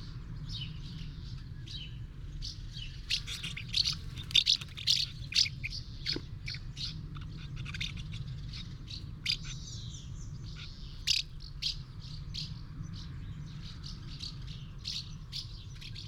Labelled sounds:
Common House Martin (Delichon urbicum)